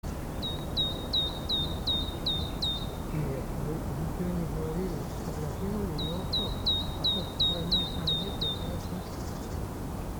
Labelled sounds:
Great Tit (Parus major)
- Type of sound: call, imitation, song
- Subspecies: major
- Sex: male
- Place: Cheboksary, gorod Cheboksary, Республика Чувашская - Чувашия, Russian Federation
- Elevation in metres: 190
- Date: 2015-03-03 09:00